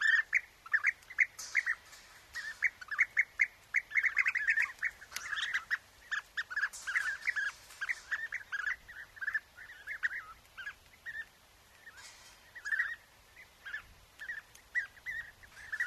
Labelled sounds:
European Bee-eater (Merops apiaster)